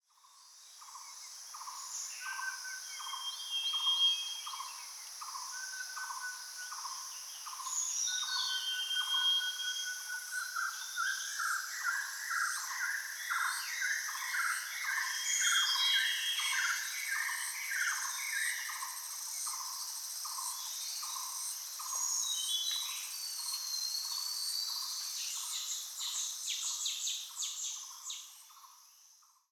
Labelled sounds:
Green-legged Partridge (Tropicoperdix chloropus)
- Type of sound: song
- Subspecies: chloropus
- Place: Doi Suthep-Pui NP, Thailand
- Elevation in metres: 1600
- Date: 2022-04-09 10:30